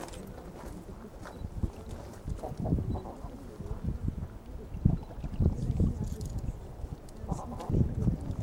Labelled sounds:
Common Eider (Somateria mollissima)
- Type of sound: call
- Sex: female
- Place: Ytri Tunga Beach, Western Region, Iceland
- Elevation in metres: 0
- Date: 2016-09-11 09:40
- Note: Recording amplified and filtered for clarity. Vocalizations from a pair of female eider feeding in the surf about 5 m away from me